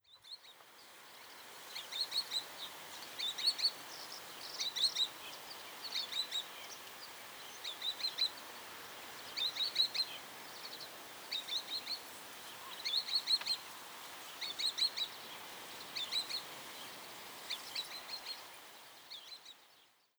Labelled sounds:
Green Sandpiper (Tringa ochropus)
- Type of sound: call
- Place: Sentina Natural Regional Reserve, San Benedetto del Tronto, AP, Italy
- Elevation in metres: 0
- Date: 2019-03-29 14:00
- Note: Two birds feeding in shallow water, only one calling